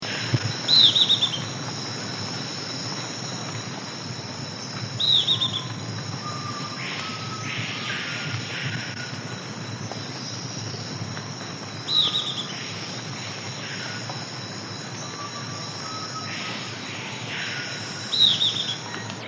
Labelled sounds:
Euler's Flycatcher (Lathrotriccus euleri)
- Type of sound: alarm calls?
- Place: Serranía Cuchilla, Pilón Lajas Biosphere Reserve, Beni, Bolivia
- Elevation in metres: 500
- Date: 1998-10-17 11:38